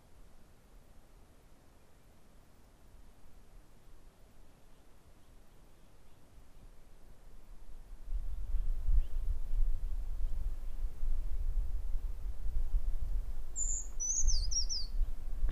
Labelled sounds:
Brown Creeper (Certhia americana)
- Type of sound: song